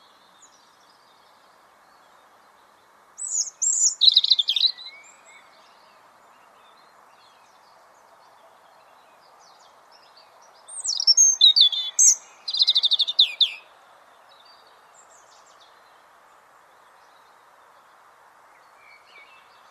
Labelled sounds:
European Robin (Erithacus rubecula)